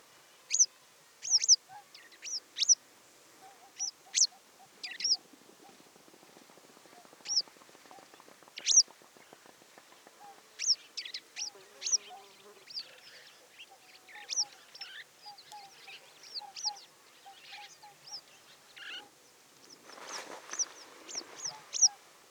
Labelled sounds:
Western Yellow Wagtail (Motacilla flava)
- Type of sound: flight call
- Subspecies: beema
- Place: Durgun, Khovd, Mongolia
- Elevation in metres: 1200
- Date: 2022-09-03 09:00